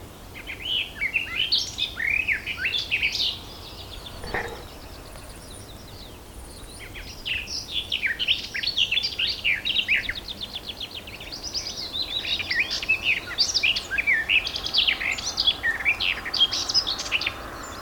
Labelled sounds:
Garden Warbler (Sylvia borin)
- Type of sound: song
- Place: Kalmthout, Antwerpen, Vlaanderen, Belgium
- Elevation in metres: 20
- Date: 2018-04-28 00:00